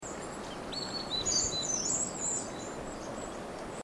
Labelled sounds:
Yellow-browed Warbler (Phylloscopus inornatus)
- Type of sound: song
- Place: Örskär, Uppland, Sweden
- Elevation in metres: 2
- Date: 2010-09-19 10:00